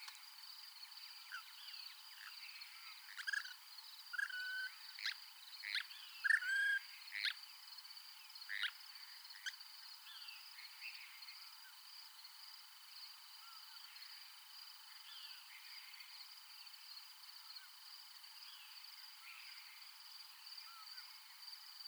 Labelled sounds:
Brown-crested Flycatcher (Myiarchus tyrannulus)
- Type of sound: call